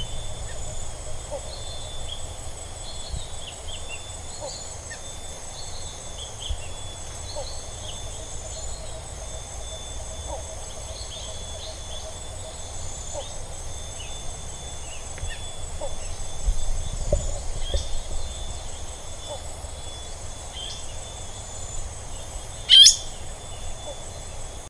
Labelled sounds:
Buff-vented Bulbul (Iole crypta)
- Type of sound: call